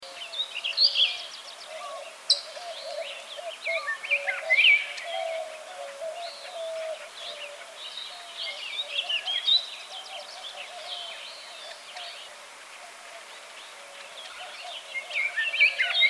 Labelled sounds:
Scott's Oriole (Icterus parisorum)
- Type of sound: song
- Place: Sierra Las Pirras, Baja California Sur, Mexico
- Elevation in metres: 1000
- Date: 2015-05-01 08:03